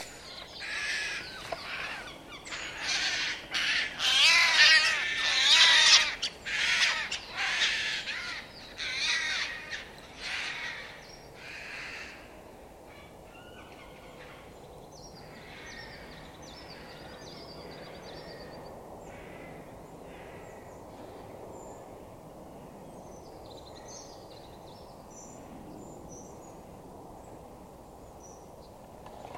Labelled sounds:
Eurasian Jay (Garrulus glandarius)
- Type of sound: alarm call, imitation
- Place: Tärnan, Uppland, Sweden
- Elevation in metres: 70
- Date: 2017-03-24 06:00
- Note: Mimicking Herring gull (Larus argentatus) at 00:13.3 and 00:01.1, but not as part of its song (!)